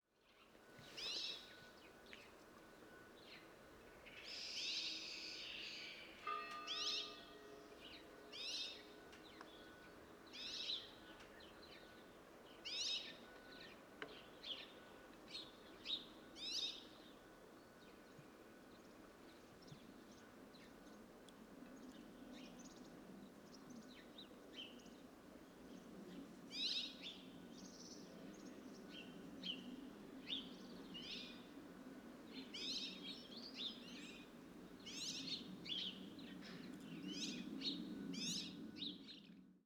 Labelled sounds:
Rock Sparrow (Petronia petronia)
- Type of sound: call
- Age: adult
- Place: La Moraña (near Arévalo), Ávila, Castilla y León, Spain
- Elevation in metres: 800
- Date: 2022-04-03 11:00
- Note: Bird perched on the roof of a house. Habitat: urban area